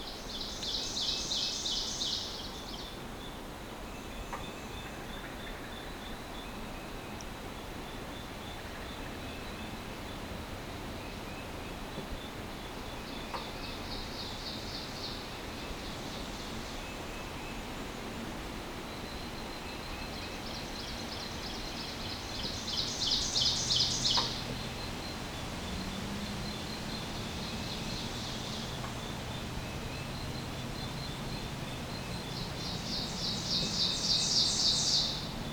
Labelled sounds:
Ovenbird (Seiurus aurocapilla)
- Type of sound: song
- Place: Belleplain State Forest, NJ, United States
- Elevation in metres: 10
- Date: 2014-06-03 08:00
- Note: alternate song